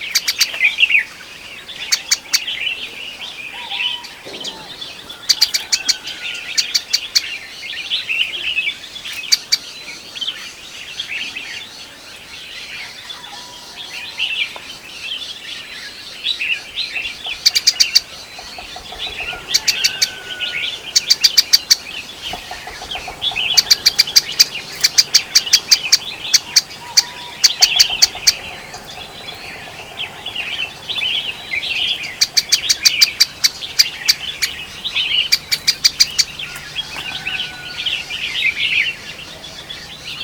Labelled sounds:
Hill Prinia (Prinia superciliaris)
- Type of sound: alarm call